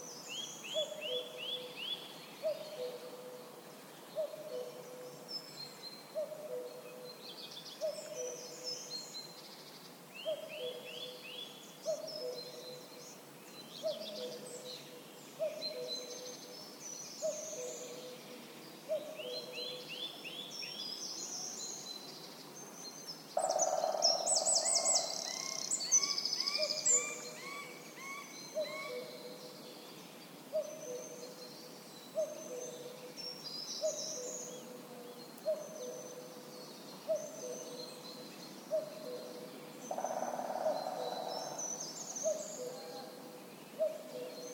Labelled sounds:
Black Woodpecker (Dryocopus martius)